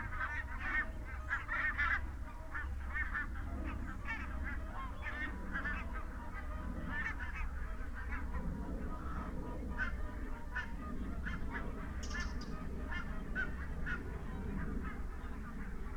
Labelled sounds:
Barnacle Goose (Branta leucopsis)